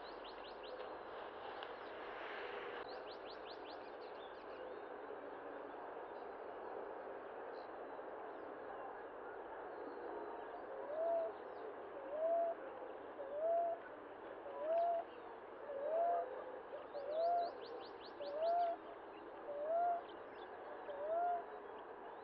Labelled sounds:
Common Ground Dove (Columbina passerina)
- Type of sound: song